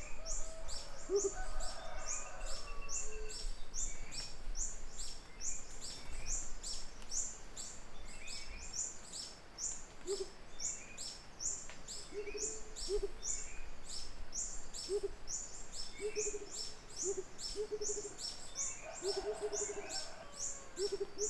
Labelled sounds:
Rufous Motmot (Baryphthengus martii)
- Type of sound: song